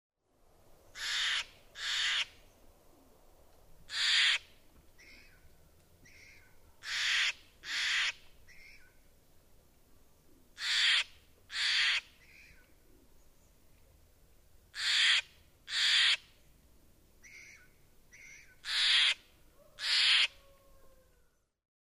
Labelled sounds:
Steller's Jay (Cyanocitta stelleri)
- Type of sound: call
- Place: Unión Reforma, San Marcos, Guatemala
- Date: 2024-02-15 06:00